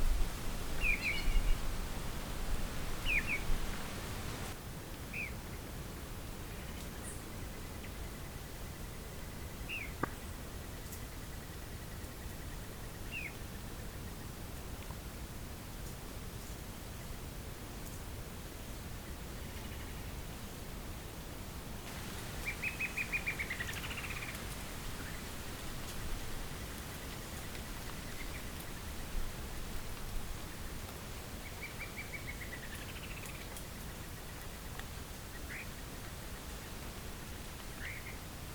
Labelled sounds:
Plain Antvireo (Dysithamnus mentalis)
- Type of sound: song